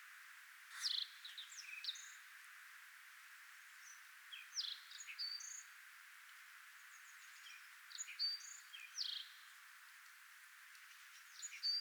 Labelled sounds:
Black-faced Bunting (Emberiza spodocephala)
- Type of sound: song
- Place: Rechka Mishiha village at Baikal Ringing Station, Tankhoy, Irkutsk, Russian Federation
- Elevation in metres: 461
- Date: 2018-05-27 11:13